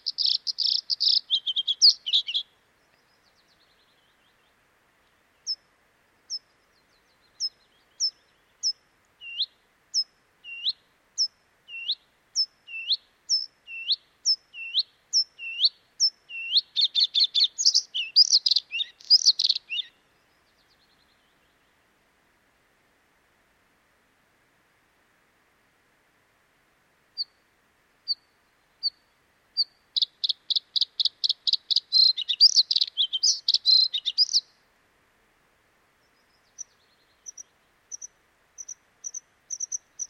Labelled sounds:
Bluethroat (Luscinia svecica)